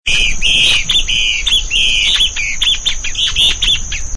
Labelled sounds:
Yellow-bellied Elaenia (Elaenia flavogaster)
- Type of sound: song
- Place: Goiânia, Goiás., Brazil
- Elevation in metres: 730
- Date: 2007-06-30 07:40
- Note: Fragmentos de cerrado em meio urbano-Setor Samambaia